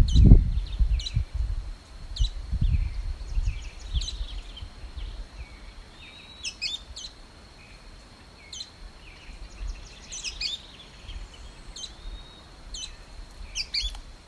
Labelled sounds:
Sooty-fronted Spinetail (Synallaxis frontalis)
- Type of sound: song